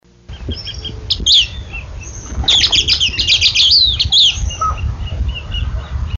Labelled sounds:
Southern Scrub Flycatcher (Sublegatus modestus)
- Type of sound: song
- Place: Mombaça, Ceará State, Brazil
- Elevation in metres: 300
- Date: 2004-07-05 09:00
- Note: Caatinga vegetation